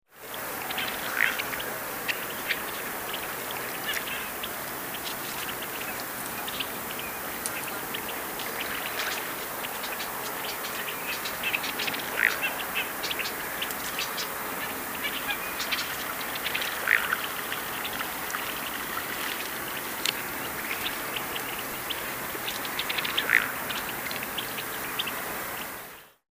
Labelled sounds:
Ruddy Duck (Oxyura jamaicensis)
- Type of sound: song
- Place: Veteran's Oasis Park, Gilbert, Maricopa County, Arizona, United States
- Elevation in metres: 400
- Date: 2018-01-12 15:16
- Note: the only time I've ever heard any type of vocalization from a Ruddy Duck outside of breeding territory